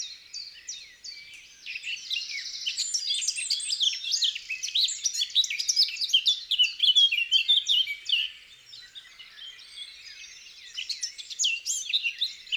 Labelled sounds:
Eurasian Blackcap (Sylvia atricapilla)
- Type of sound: song
- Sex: male
- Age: adult
- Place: Nagshead Plantation, Forest of Dean, Gloucestershire, England, United Kingdom
- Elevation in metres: 100
- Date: 2021-04-04 07:36
- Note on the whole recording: Blackcap singing from a small tree in a woodland clearing at RSPB Nagshead in the Forest of Dean. At the end there are some "tac" calls. Recorded with a homemade SASS microphone and an Olympus LS-12 recorder. EQ adjusted below 1600 Hz to reduce some road noise and to focus on the Blackcap